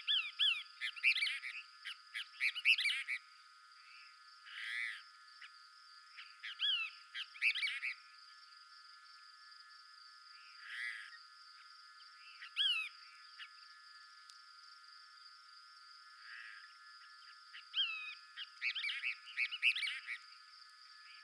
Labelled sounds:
Cassin's Kingbird (Tyrannus vociferans)
- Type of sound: song